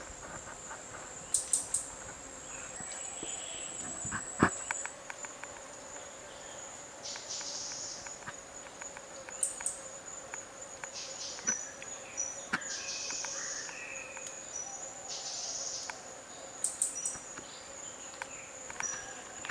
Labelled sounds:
Fujian Niltava (Niltava davidi)
- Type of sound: call
- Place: Bung Kha, Loeng Nok Tha District, Yasothon, Thailand
- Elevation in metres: 190
- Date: 2022-01-10 16:30